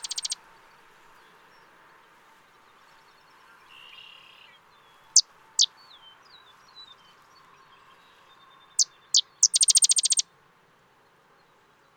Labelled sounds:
Sedge Wren (Cistothorus stellaris)